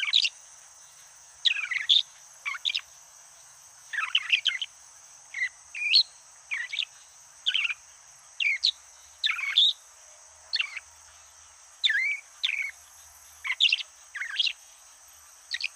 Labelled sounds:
Loggerhead Shrike (Lanius ludovicianus)
- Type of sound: song